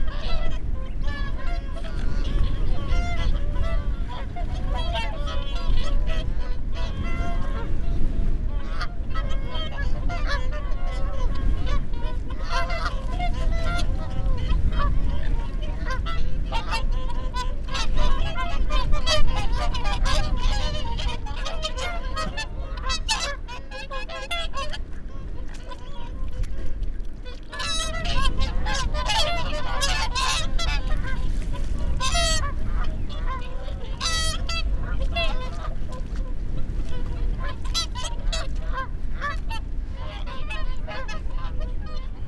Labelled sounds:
Whooper Swan (Cygnus cygnus)